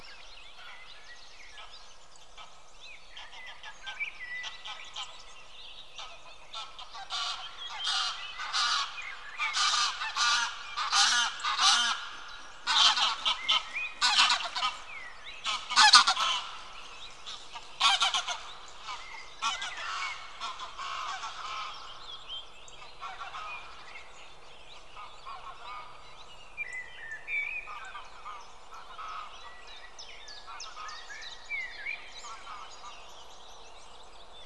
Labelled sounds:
Greylag Goose (Anser anser)
- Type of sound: flight call
- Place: Gmina Jeziorzany (near Blizocin), Lubartów County, Lublin Voivodeship, Poland
- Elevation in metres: 130
- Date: 2022-04-23 07:00